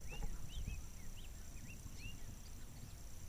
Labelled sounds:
Red-shouldered Tanager (Tachyphonus phoenicius)
- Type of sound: song
- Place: Regulus, Centre spatial guyanais, Kourou, French Guiana
- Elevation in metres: 10
- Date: 2021-05-28 09:00